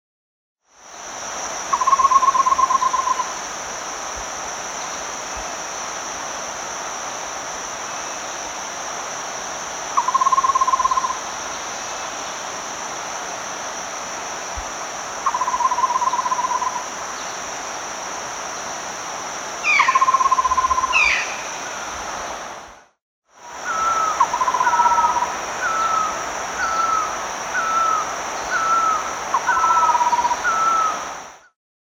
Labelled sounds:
Blue-throated Barbet (Psilopogon asiaticus)
- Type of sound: call
- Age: adult
- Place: Rimchu, Punakha, Bhutan
- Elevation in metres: 1450
- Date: 1994-05-21 11:00